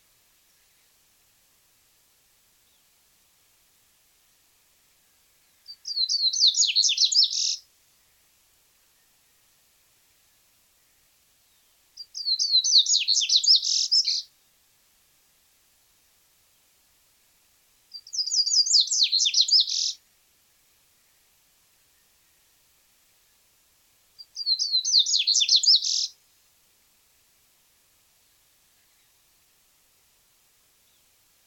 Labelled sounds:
Yellow-bellied Seedeater (Sporophila nigricollis)
- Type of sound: song